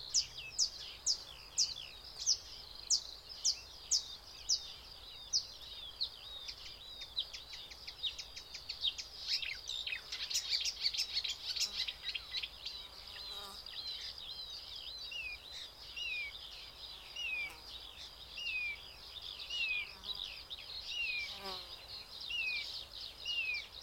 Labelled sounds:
Marsh Warbler (Acrocephalus palustris)
- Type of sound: song